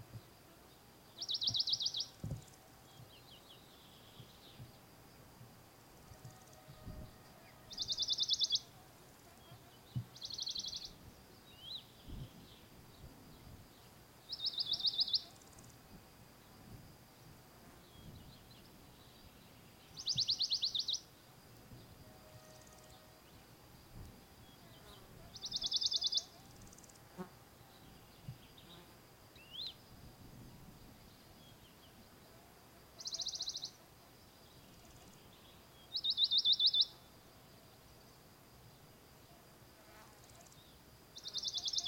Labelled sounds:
Western Bonelli's Warbler (Phylloscopus bonelli)
- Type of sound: song